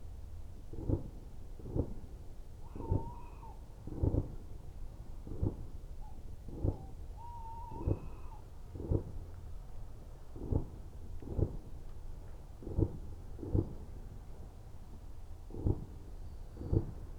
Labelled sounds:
Tawny Owl (Strix aluco)
- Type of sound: call
- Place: Ryedale District (near Helperthorpe), North Yorkshire, England, United Kingdom
- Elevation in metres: 80
- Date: 2020-11-05 19:45